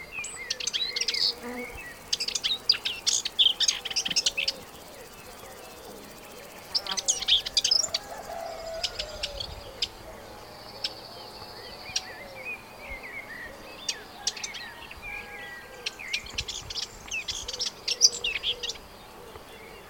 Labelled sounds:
Subalpine Warbler (Sylvia cantillans)
- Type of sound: call, song
- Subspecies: cantillans
- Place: Busso, Provincia di Campobasso, Molise, Italy
- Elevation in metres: 650
- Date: 2021-06-13 08:00